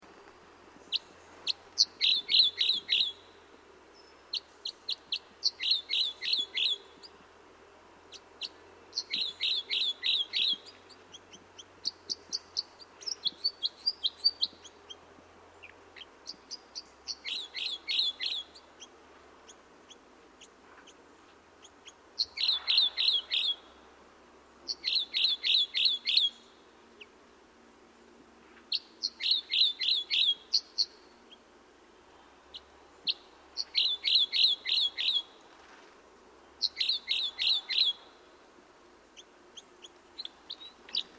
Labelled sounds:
Red Crossbill (Loxia curvirostra)
- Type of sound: song
- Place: Navàs, El Bages, Catalunya, Spain
- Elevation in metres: 550
- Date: 2020-12-07 10:00